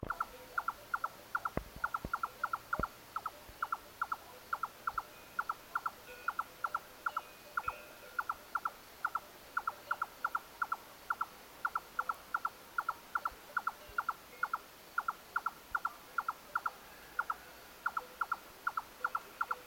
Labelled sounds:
Red-necked Nightjar (Caprimulgus ruficollis)
- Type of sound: song
- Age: adult
- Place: Ronda (Tajo del Abanico), Málaga, Andalucía, Spain
- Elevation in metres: 650
- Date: 2020-06-04 00:30